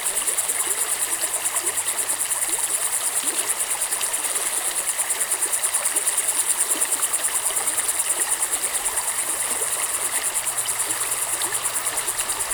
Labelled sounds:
Upland Green Bush-cricket (Tettigonia cantans)
- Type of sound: calling song
- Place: Belgium, Mortehan, Camping les Ochay
- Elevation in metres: 250
- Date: 1994-08-24